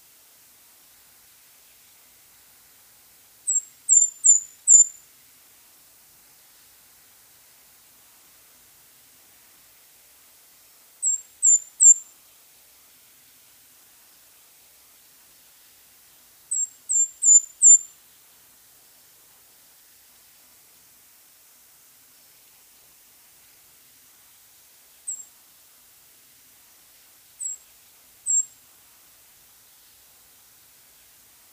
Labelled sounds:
Golden-crowned Kinglet (Regulus satrapa)
- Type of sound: call